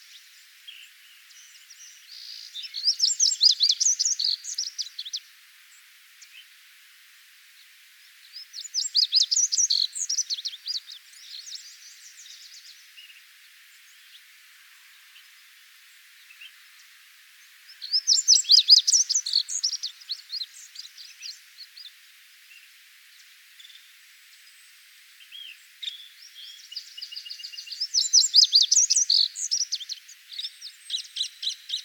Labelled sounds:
Lazuli Bunting (Passerina amoena)
- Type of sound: song